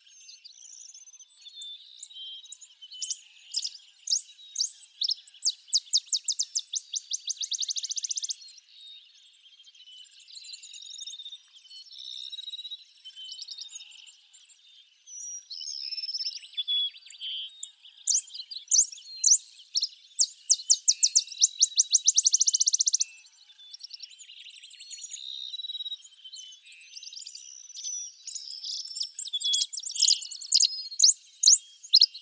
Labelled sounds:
Botteri's Sparrow (Peucaea botterii)
- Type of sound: dawn song